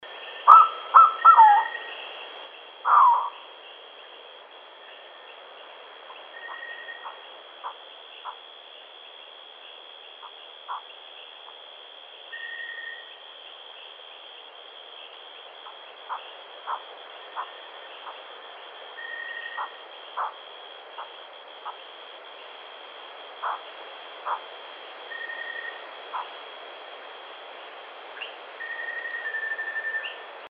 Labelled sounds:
Cebu Hawk-Owl (Ninox rumseyi)
- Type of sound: call
- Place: Nug-As Forest, Alcoy, Cebu, Central Visayas, Philippines
- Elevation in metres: 750
- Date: 2020-03-03 05:29